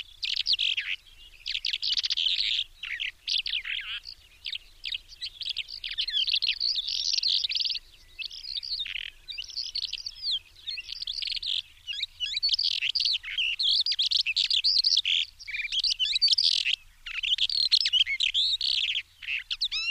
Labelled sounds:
Calandra Lark (Melanocorypha calandra)
- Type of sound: song